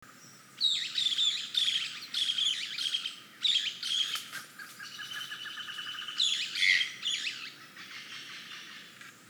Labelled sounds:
Boat-billed Flycatcher (Megarynchus pitangua)
- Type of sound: call
- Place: Mucuri, Bahia, Brazil
- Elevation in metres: 40
- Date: 2019-08-24 05:30
- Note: FCF 2745